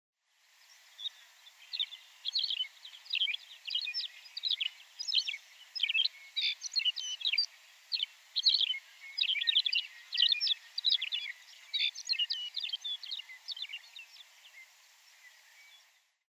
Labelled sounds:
Thick-billed Longspur (Rhynchophanes mccownii)
- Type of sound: song
- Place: Henry Road by Wyoming state line, Harrison, Nebraska, United States
- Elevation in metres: 1400
- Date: 2013-05-18 15:27